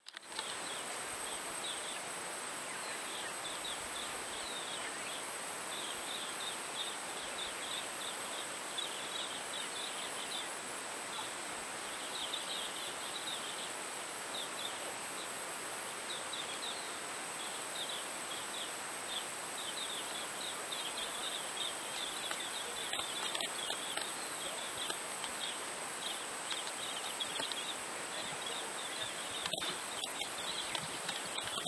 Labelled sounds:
Asian Green Bee-eater (Merops orientalis)
- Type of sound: call
- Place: Nimna Tandu Forest, Jalpaiguri, West Bengal, India
- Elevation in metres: 120
- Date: 2016-08-26 05:30
- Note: Audacity used to reduce human noise